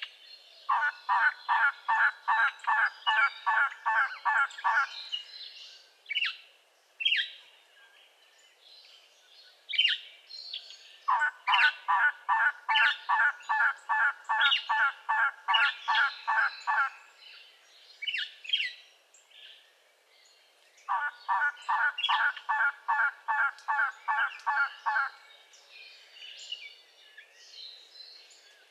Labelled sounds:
Elegant Trogon (Trogon elegans)
- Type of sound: song